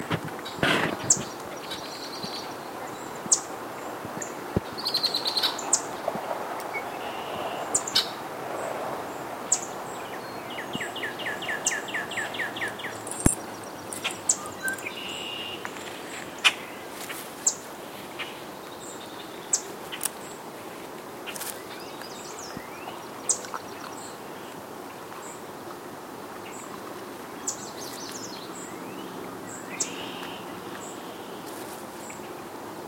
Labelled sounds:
American Redstart (Setophaga ruticilla)
- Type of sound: call
- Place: Peterborough, Peterborough County, Ontario, Canada
- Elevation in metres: 220
- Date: 2016-07-01 07:30
- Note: Calling along path through urban greenspace